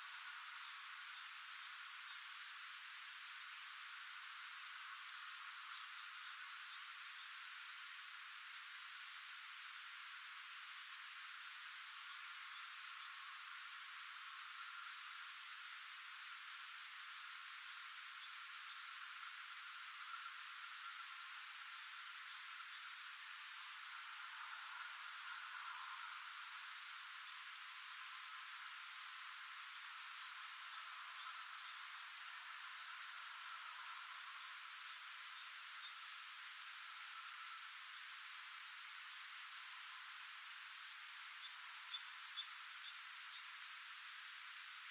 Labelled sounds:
Goldcrest (Regulus regulus)